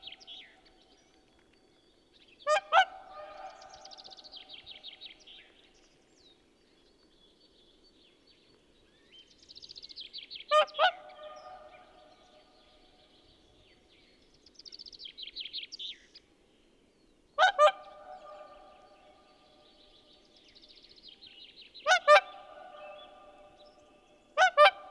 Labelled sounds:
Whooper Swan (Cygnus cygnus)
- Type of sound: alarm call